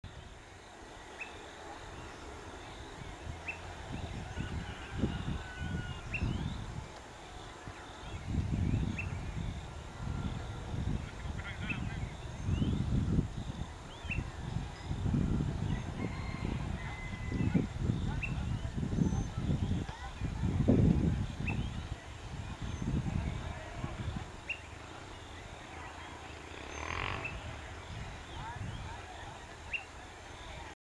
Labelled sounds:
Brown-crested Flycatcher (Myiarchus tyrannulus)
- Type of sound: alarm call, call
- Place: El Paraíso, Departamento de El Paraíso, Honduras
- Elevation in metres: 750
- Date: 2018-05-12 16:00